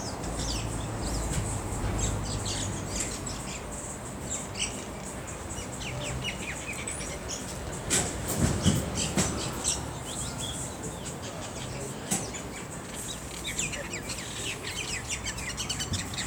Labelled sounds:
Common Myna (Acridotheres tristis)